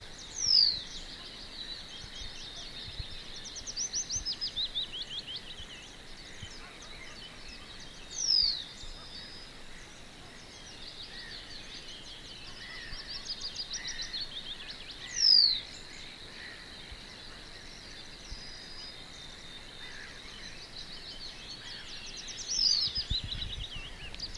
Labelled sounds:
Common Reed Bunting (Emberiza schoeniclus)
- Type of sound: song
- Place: Krasnystaw (near Bzite), Krasnystaw County, Lublin Voivodeship, Poland
- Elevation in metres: 180
- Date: 2014-04-22 07:30